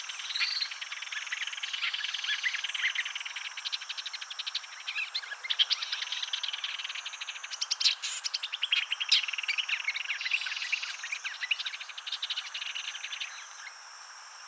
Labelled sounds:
Sclater's Wren (Campylorhynchus humilis)
- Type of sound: call
- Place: ASHRAM PUERTO ESCONDIDO, El Tomatal Santa María Colotepec, Oaxaca, Mexico
- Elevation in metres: 10
- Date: 2022-08-11 07:33